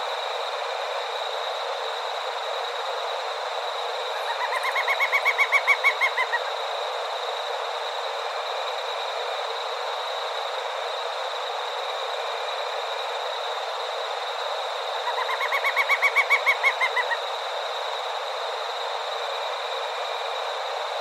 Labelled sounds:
Koepcke's Screech Owl (Megascops koepckeae)
- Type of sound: song